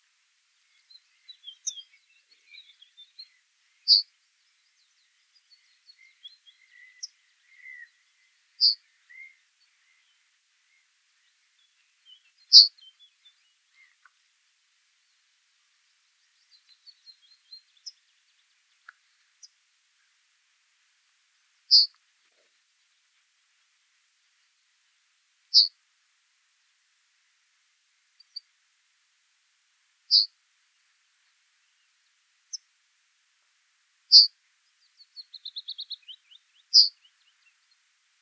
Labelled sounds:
Yellowhammer (Emberiza citrinella)
- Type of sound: call
- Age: adult
- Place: Gmina Podegrodzie (near Stadła), nowosądecki, Małopolskie, Poland
- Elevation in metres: 300
- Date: 2021-04-11 06:30